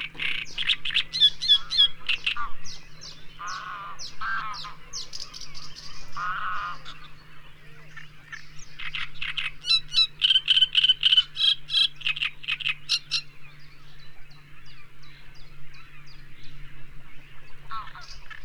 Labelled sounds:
Great Reed Warbler (Acrocephalus arundinaceus)
- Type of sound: song